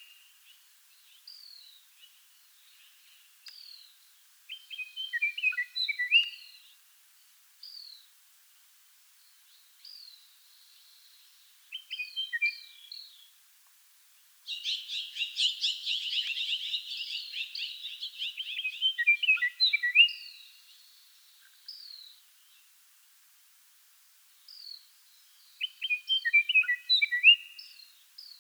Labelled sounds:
Scott's Oriole (Icterus parisorum)
- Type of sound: song